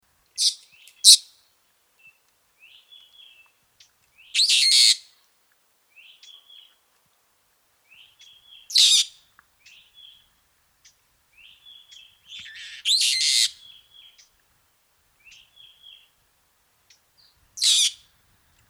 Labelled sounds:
Red-bellied Parrot (Poicephalus rufiventris)
- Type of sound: call
- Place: Afar plains, Afar, Ethiopia
- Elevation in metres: 900
- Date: 2015-12-09